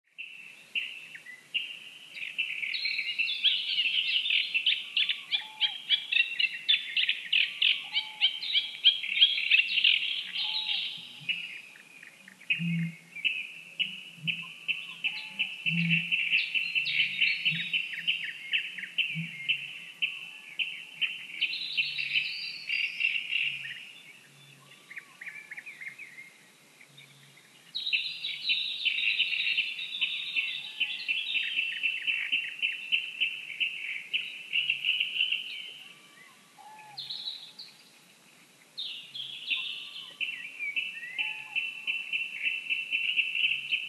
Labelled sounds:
Water Rail (Rallus aquaticus)
- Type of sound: song
- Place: Engures ezers, Latvia
- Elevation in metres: 0
- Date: 2015-05-28 22:38
- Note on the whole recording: Soundscape with Water Rail as major player. Juvenile Bitterns in de foreground. Recorded from webcam Bittern (Lielais dumpis), Lake Engure (N), Latvia